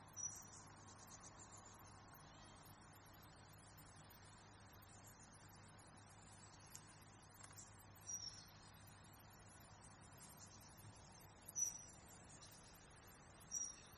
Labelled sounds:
Dunnock (Prunella modularis)
- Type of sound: call